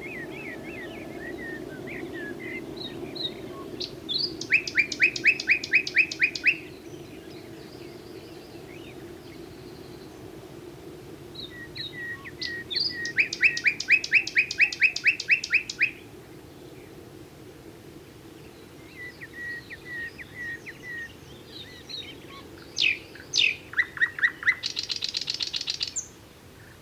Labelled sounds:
Thrush Nightingale (Luscinia luscinia)
- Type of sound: song